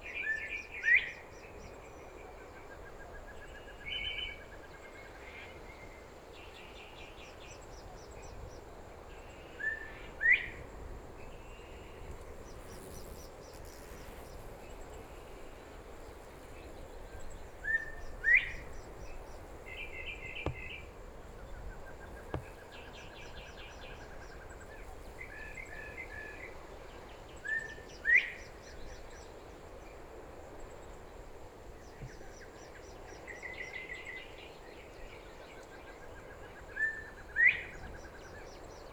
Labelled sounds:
Yucatan Bobwhite (Colinus nigrogularis)
- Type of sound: song